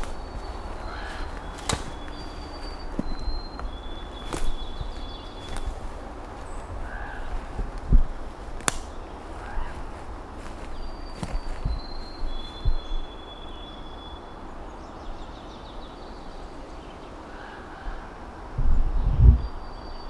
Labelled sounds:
White-throated Sparrow (Zonotrichia albicollis)
- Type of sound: song